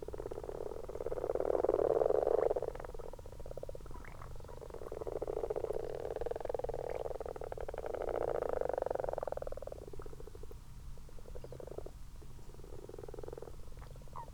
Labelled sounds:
Common Frog (Rana temporaria)
- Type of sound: advertisement call